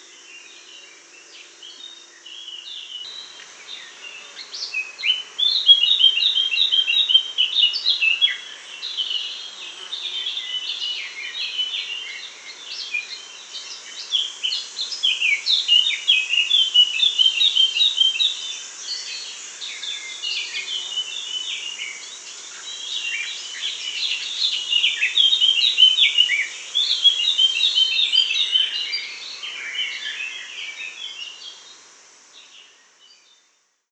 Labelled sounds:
Eurasian Blackcap (Sylvia atricapilla)